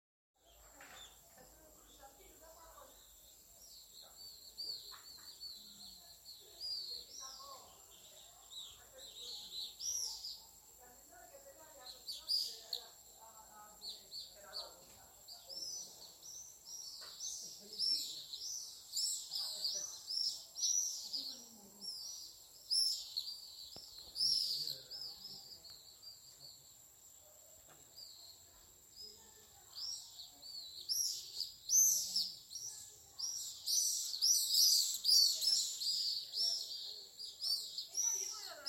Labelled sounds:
Pallid Swift (Apus pallidus)
- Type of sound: flight call
- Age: adult
- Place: Sila National Park, Province of Cosenza, Calabria, Italy
- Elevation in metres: 1600
- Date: 2020-08-20 19:40
- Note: colonia G.-1